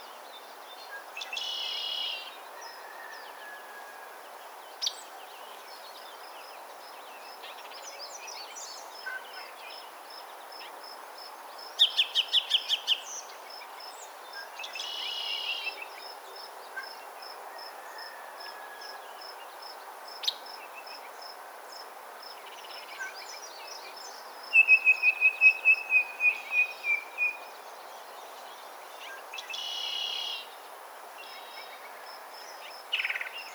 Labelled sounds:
Yellow-breasted Chat (Icteria virens)
- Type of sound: song